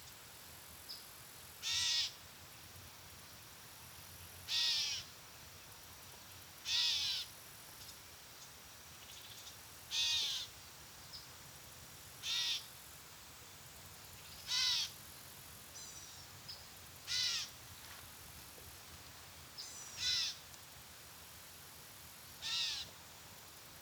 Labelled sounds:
Grey Catbird (Dumetella carolinensis)
- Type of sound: call
- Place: Clay Island, Lake Apopka Restoration Area, Lake County, Florida, United States
- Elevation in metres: 20
- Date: 2016-11-11 10:00
- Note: Natural vocalization Recorded using Nokia Lumia 635 with Audio Recorder HiFi app; edited using Audacity: high-pass filter and volume amplification